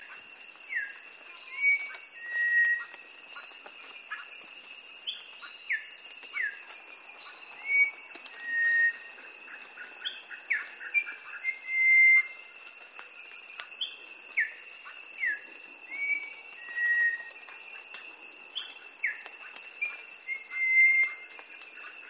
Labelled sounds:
Brown Illadopsis (Illadopsis fulvescens)
- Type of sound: song
- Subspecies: gularis
- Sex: male
- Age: adult
- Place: Parc National de la forêt de Taï (Camp Mangabey area), Ivory Coast
- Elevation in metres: 200
- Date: 2023-10-31 07:00